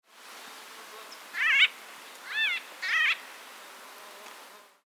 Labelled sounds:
White-fronted Bee-eater (Merops bullockoides)
- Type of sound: flight call
- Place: Kasanka National Park, Zambia
- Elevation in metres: 1200
- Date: 2020-06-22